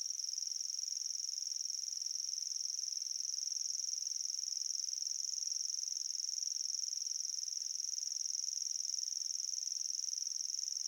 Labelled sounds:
Common Grasshopper Warbler (Locustella naevia)
- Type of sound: song